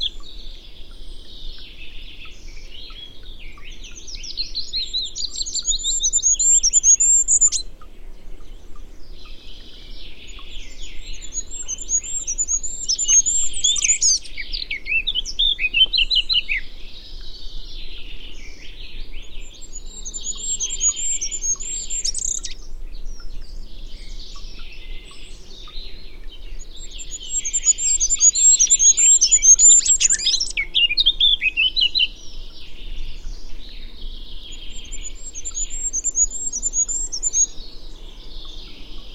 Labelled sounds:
Goldcrest (Regulus regulus)
- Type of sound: song